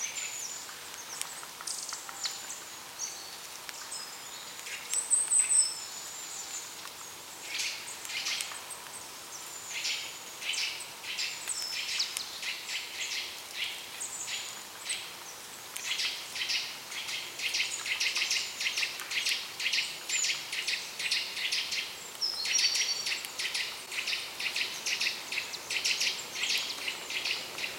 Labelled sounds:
Eurasian Nuthatch (Sitta europaea)
- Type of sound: call